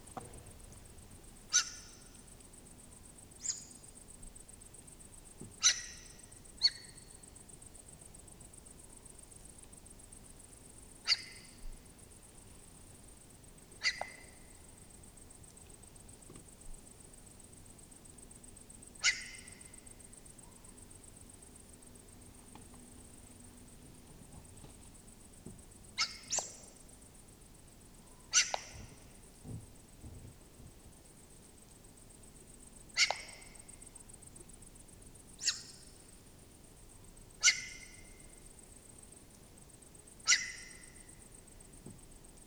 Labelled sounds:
Ural Owl (Strix uralensis)